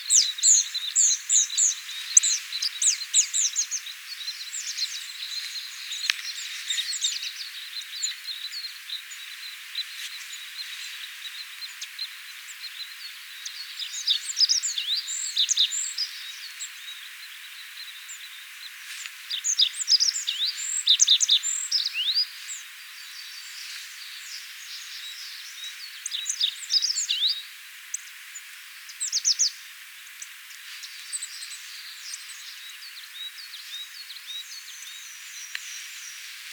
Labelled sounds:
Olive-backed Pipit (Anthus hodgsoni)
- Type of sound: song